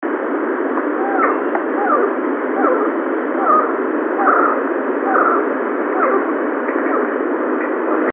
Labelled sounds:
'Santa Marta' Screech-Owl (Megascops sp)
- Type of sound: call
- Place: RNA El Dorado, Sierra de Santa Marta, Magdalena, Colombia
- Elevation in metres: 2000
- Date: 2007-08-25 21:00